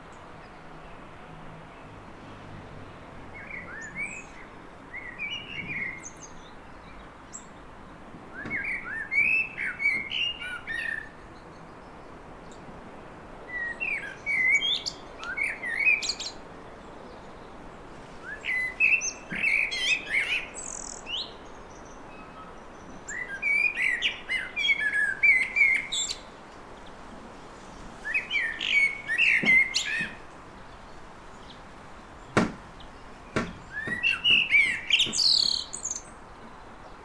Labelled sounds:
Common Blackbird (Turdus merula)
- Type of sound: song